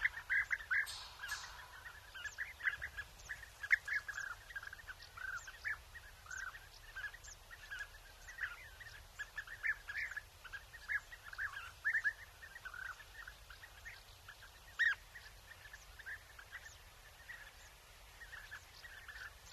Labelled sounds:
European Bee-eater (Merops apiaster)